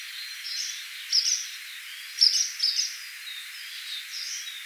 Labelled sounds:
Barn Swallow (Hirundo rustica)
- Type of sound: call
- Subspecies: tytleri
- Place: Rechka Mishiha village at Baikal Ringing Station, Tankhoy, Irkutsk, Russian Federation
- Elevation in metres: 461
- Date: 2018-05-30 04:36